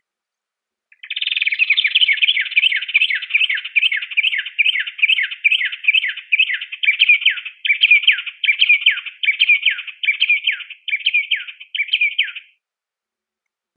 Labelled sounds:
White-rumped Tanager (Cypsnagra hirundinacea)
- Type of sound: song
- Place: nascente ribeirão Monte Santo, Rio Sono, Tocantins, Brazil
- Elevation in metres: 300
- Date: 2016-08-27 17:00